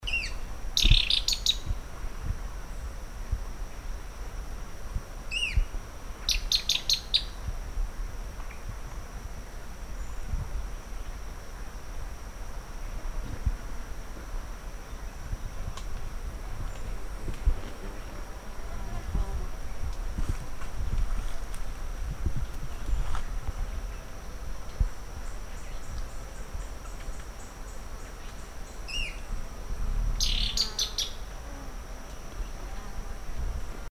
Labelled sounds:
Golden-headed Manakin (Ceratopipra erythrocephala)
- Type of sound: song
- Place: Puerto Lopez, Rio Humea (meta), Colombia
- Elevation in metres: 100
- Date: 2010-10-11 14:11